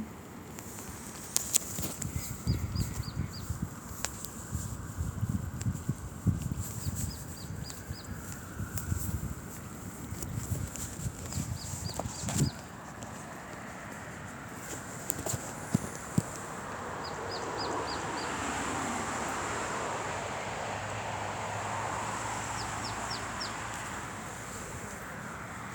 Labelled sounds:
Marsh Tit (Poecile palustris)
- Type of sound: song